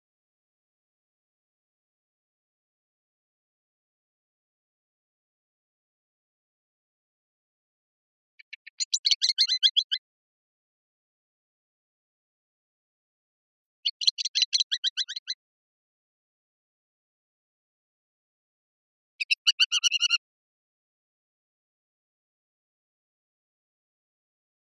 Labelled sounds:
Capped Wheatear (Oenanthe pileata)
- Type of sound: subsong